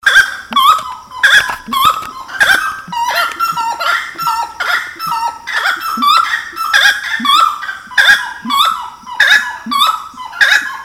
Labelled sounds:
Grey-cowled Wood Rail (Aramides cajaneus)
- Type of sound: song
- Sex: female, male
- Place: Pirajuí, Pirajuí, São Paulo, Brazil
- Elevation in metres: 460
- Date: 2015-04-16 09:00